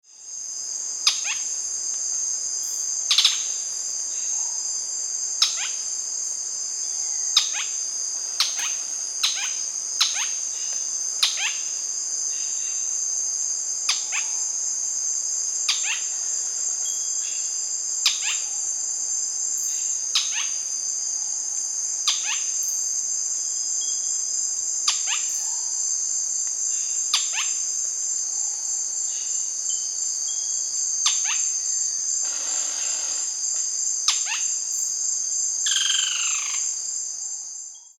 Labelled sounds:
Olive-backed Foliage-gleaner (Automolus infuscatus)
- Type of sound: call
- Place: Régina, Montagne tortue, French Guiana
- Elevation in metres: 50
- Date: 2010-09-07